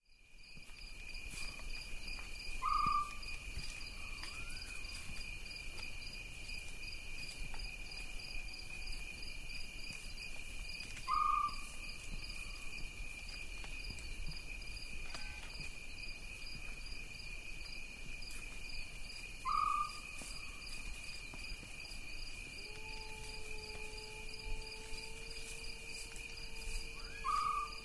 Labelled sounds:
Arabian Scops Owl (Otus pamelae)
- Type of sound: call
- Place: Wadi Darbat c., Oman
- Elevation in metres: 200
- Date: 2014-12-06 19:00